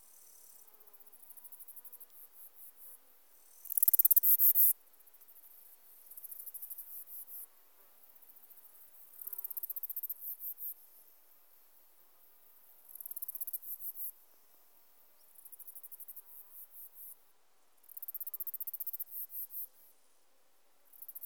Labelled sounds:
Neocallicrania selligera
- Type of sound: calling song